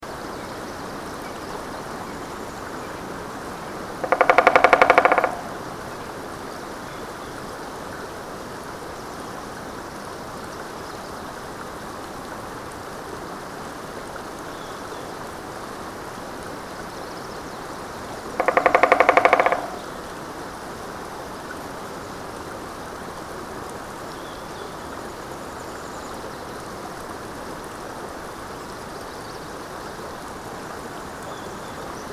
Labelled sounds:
Eurasian Three-toed Woodpecker (Picoides tridactylus)
- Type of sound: drumming
- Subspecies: funebris
- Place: Baxi, Sichuan, China
- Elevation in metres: 3600
- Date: 2014-07-19 06:10
- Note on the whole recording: Male about 10-15 meters up in a dead coniferous tree full of pecking holes. Seen very nicely in scope (three toes, indeed!). Mountain streams on background. Recorded with internal microphone of Edirol R09-HR